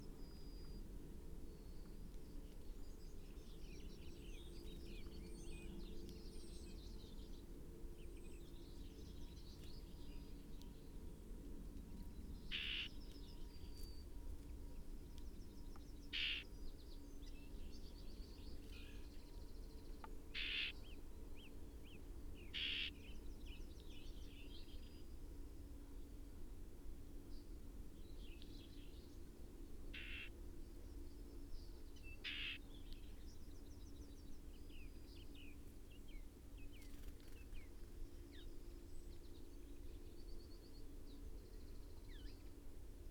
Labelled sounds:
Common Whitethroat (Curruca communis)
- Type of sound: call
- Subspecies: communis
- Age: adult
- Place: Ryedale District, (near West Lutton), North Yorkshire, England, United Kingdom
- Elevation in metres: 90
- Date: 2020-07-21 06:06